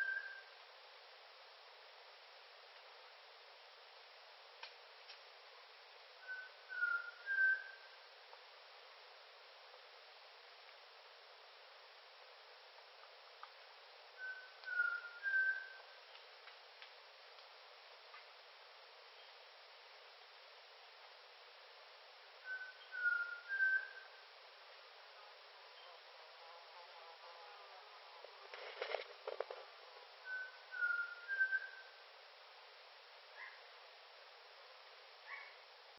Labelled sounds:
Rusty-tinged Antpitta (Grallaria przewalskii)
- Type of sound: song